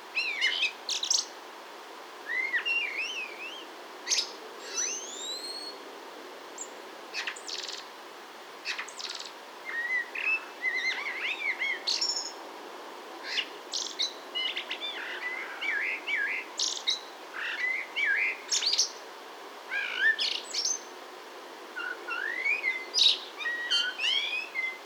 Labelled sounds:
Common Blackbird (Turdus merula)
- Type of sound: song